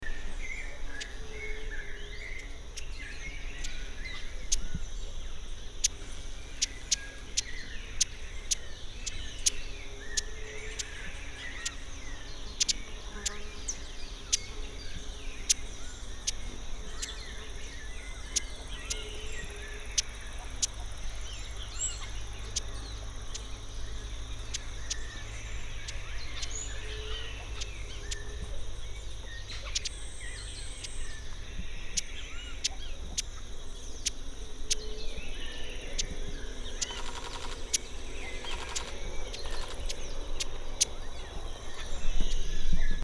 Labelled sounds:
Canivet's Emerald (Cynanthus canivetii)
- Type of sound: call
- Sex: male
- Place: Eco Finca Luna del Puente, Santa Cruz de Yojoa, Departamento de Cortés, Honduras
- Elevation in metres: 650
- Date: 2019-07-04 07:21